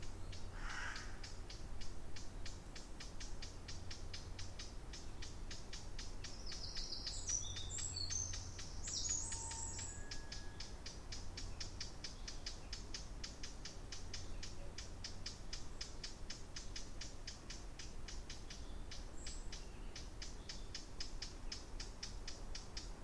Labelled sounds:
Eurasian Blackcap (Sylvia atricapilla)
- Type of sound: alarm call
- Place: Crawfordsburn, North Down, Northern Ireland, United Kingdom
- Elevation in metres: 40
- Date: 2014-06-29 06:30
- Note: Alarm calls from a Blackcap. The bird was not seen. It was moving within heavy cover, suggesting that it might have been an adult in the vicinity of a brood or nest. Equally, it might have been a juvenile. However, the lack of wheezy notes within the long series of tongue-clicking - and clearly agitated - calls might suggest that this individual is not a juvenile. A juvenile, recorded circa 100m away, can he be heard here: XC184935. A Hooded Crow calls within the first second and a Wren sings just after 0:06